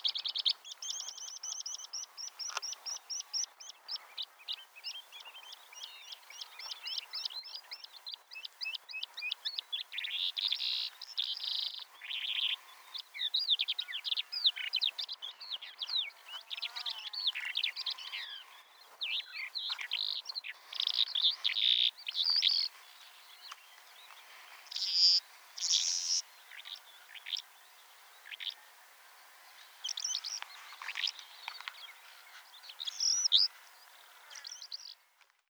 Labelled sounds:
Calandra Lark (Melanocorypha calandra)